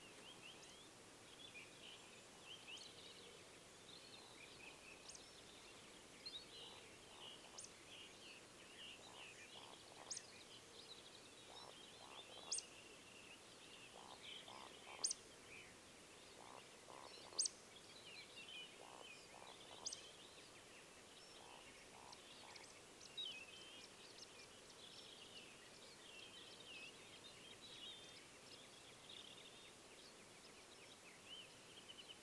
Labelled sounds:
Eurasian Woodcock (Scolopax rusticola)
- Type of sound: flight call
- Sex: male
- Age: adult
- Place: Ireland, Cork, County Cork
- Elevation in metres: 260
- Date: 2020-06-01 05:00